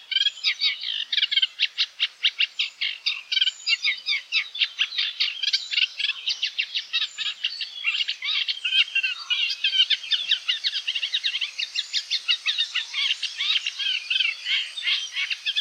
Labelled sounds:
Eurasian Reed Warbler (Acrocephalus scirpaceus)
- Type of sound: song